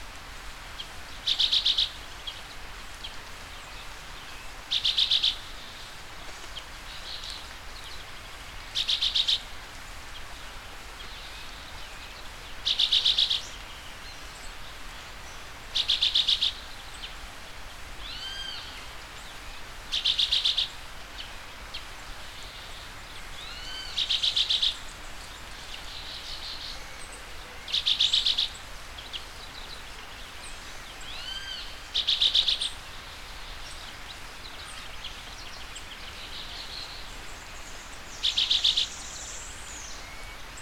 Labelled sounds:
Chestnut-bellied Euphonia (Euphonia pectoralis)
- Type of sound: call